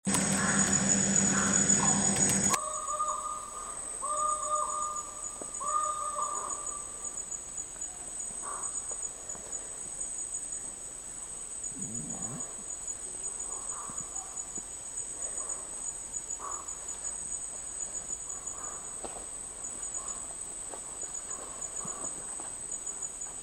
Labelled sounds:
Greater Bird-of-paradise (Paradisaea apoda)
- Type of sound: call
- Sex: male
- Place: Kiunga-Tabubil road, km 17, Western Province, Papua New Guinea
- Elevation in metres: 70
- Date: 2013-07-08 15:30
- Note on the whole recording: This was at the well-known lek near nr Km 17, which is a hybrid swarm between Greater and Raggiana Bird of Paradise. This year the male type Greaters are predominating and are much more in evidence, some looking in very good adult male plumage with just a hint of pinkish in the wispy outer flank flames, which are otherwise bright apricot-orange (and have never been yellow in this population). The very loud ringing "ka-KOH" call seems to be typical of Greater, i have not heard this call at Raggiana leks. Activity here depends on the weather but on clear days typically resumes around 1530 and may continue to well gone 1730. Today there were maybe up to a dozen males and subadult males attending, with just a couple being more Raggiana than Greater type, and one or two females making brief appearances